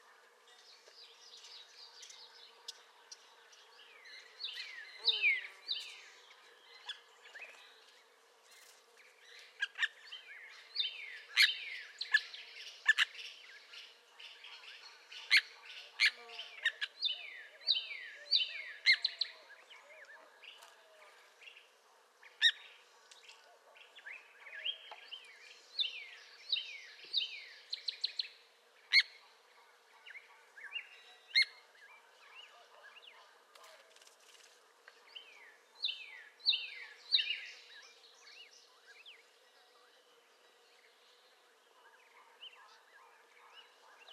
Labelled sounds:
Nutting's Flycatcher (Myiarchus nuttingi)
- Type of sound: call